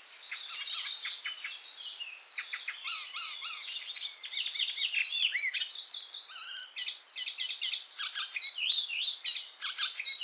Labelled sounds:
Icterine Warbler (Hippolais icterina)